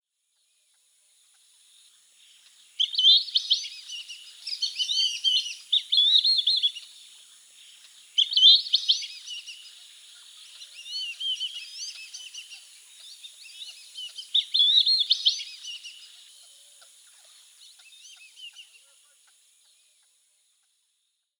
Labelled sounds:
Black-bellied Whistling Duck (Dendrocygna autumnalis)
- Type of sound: call
- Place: Ammo Dump-ponds, Gamboa, Panama
- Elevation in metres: 20
- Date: 2023-12-18 07:23